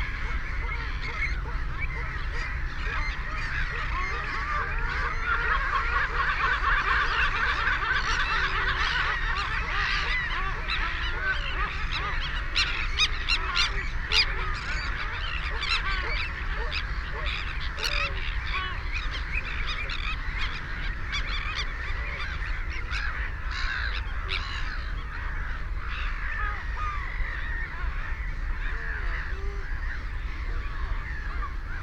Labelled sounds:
Sandwich Tern (Thalasseus sandvicensis)